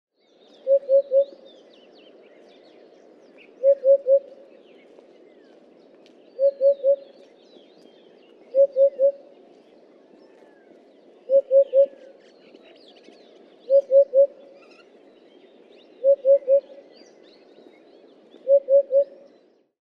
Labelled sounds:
Eurasian Hoopoe (Upupa epops)
- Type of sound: song
- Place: Bokkapuram area, The Nilgiris County, Tamil Nadu, India
- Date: 2017-04-18 6:15